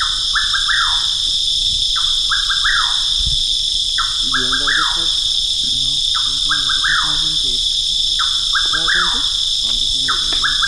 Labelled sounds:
Rufous Nightjar (Antrostomus rufus)
- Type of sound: call